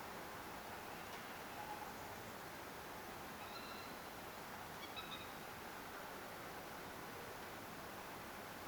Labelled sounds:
Common Moorhen (Gallinula chloropus)
- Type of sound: nocturnal flight call
- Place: Valencia city, Comunidad Valenciana, Spain
- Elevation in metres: 10
- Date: 2020-03-29 04:58